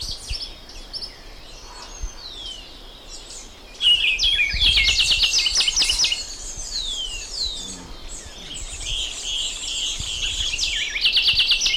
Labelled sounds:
House Wren (Troglodytes aedon)
- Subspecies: aedon
- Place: PNN Alto Guanentá, Reserva Cachalú, Colombia
- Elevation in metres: 1980
- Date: 2001-06-22